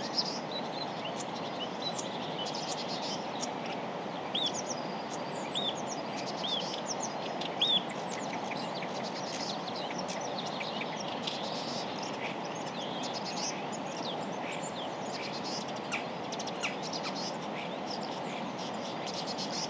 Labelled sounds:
Common Starling (Sturnus vulgaris)
- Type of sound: song